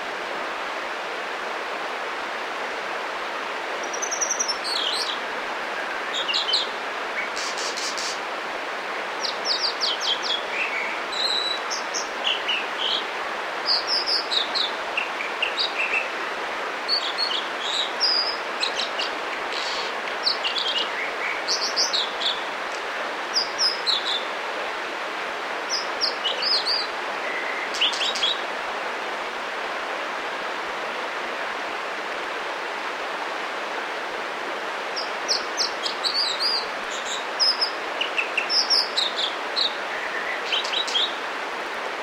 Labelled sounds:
American Dipper (Cinclus mexicanus)
- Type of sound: song